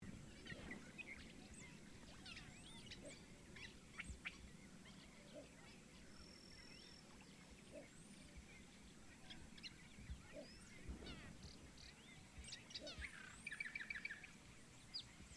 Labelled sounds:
Little Bittern (Ixobrychus minutus)
- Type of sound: call
- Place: Marracuene, Maputo, Mozambique
- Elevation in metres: 10
- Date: 2018-01-07 06:30
- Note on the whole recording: Identity of calling bird later confirmed as Little Bittern